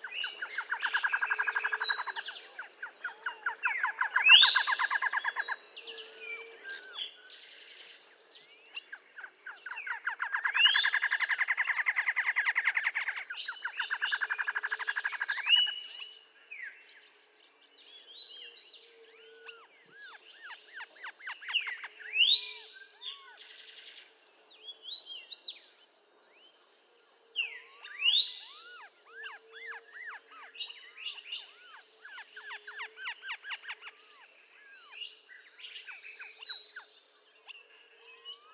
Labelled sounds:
Citreoline Trogon (Trogon citreolus)
- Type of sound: song